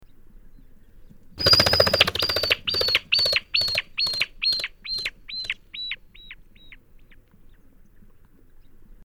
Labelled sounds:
Ornate Tinamou (Nothoprocta ornata)
- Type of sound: call, flush call
- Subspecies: branickii
- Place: Paso Condorsencca, Ayacucho, Peru
- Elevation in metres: 4150
- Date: 2011-03-30 09:40
- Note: calls from a flushing bird